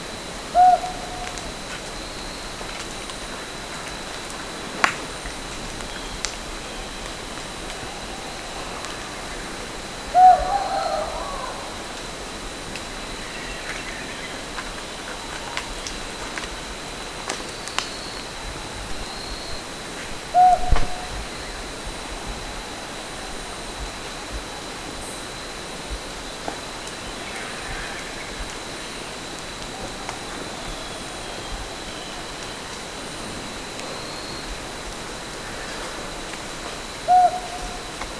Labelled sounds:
Pemba Scops Owl (Otus pembaensis)
- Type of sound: song
- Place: Pemba North, Ngezi Forest edge, Tanzania
- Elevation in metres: 35
- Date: 2021-01-17 05:47